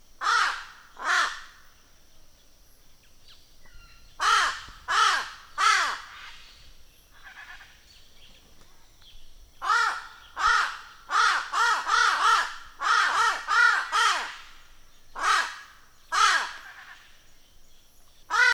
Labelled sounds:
White-billed Crow (Corvus woodfordi)
- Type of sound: call